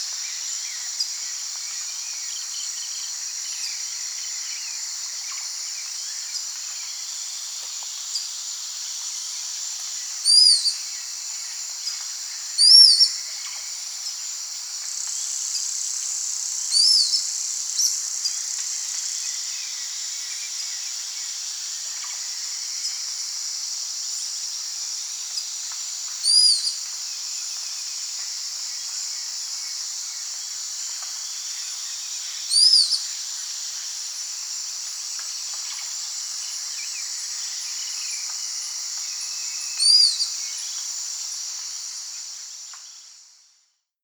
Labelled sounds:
Double-toothed Kite (Harpagus bidentatus)
- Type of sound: song